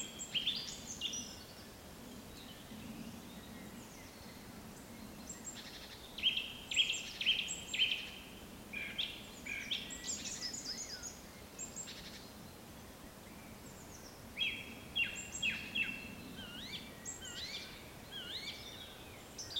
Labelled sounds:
Song Thrush (Turdus philomelos)
- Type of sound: song